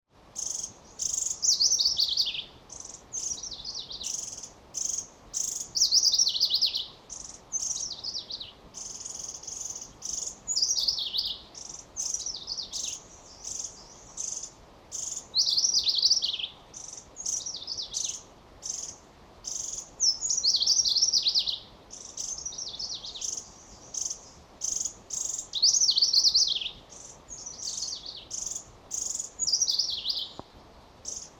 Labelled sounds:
Slaty-bellied Tesia (Tesia olivea)
- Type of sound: song
- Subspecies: olivea
- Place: Yuksom, West Sikkim, Sikkim, India
- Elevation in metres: 1600
- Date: 2016-04-13 08:00
- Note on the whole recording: I was sat on a path with my feet dangling into a gorge watching Yellow-rumped Honeyguides when the Tesia appeared on a small branch about 2 meters below me in bright sunlight. I was stunned by the golden crown and bright orange mouth lining, the guide books describe the crown as olive which doesn't do it justice